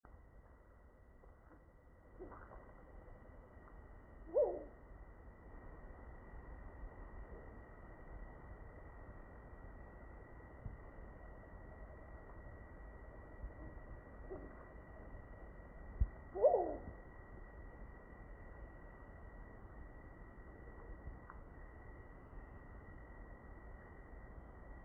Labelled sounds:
Mottled Owl (Strix virgata)
- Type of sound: song
- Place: Arenal Volcano NP (Peninsula sector), Alajuela, Costa Rica
- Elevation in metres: 600
- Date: 2019-02-19 21:19